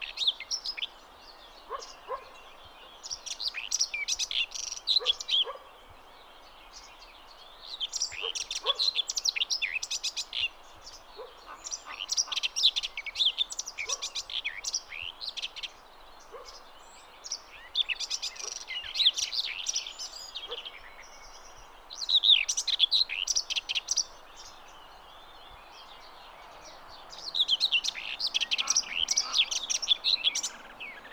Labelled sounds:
Common Whitethroat (Curruca communis)
- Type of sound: song